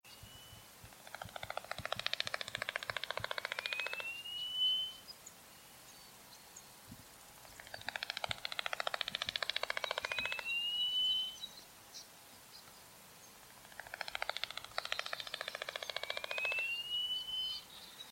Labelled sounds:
Eastern Clapper Lark (Mirafra fasciolata)
- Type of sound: flight call
- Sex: male
- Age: adult
- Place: Inxuba Yethemba Local Municipality (near Cradock), Stormberg District, Eastern Cape, South Africa
- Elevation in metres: 1000
- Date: 2021-01-30 08:00
- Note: Bird seen displaying 3 times and always returning to a bush on an open plain. Pauses between the calls are shortened. Recorded in mid summer